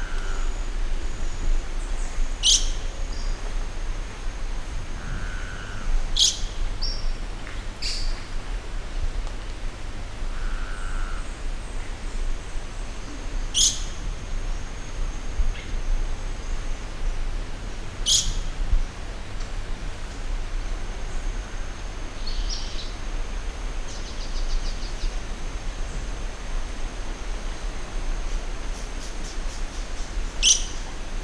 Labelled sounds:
Olivaceous Flatbill (Rhynchocyclus olivaceus)
- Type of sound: Call